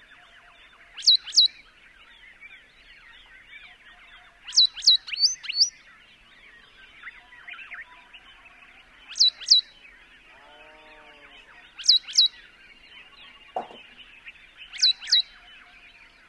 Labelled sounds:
African Pied Wagtail (Motacilla aguimp)
- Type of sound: call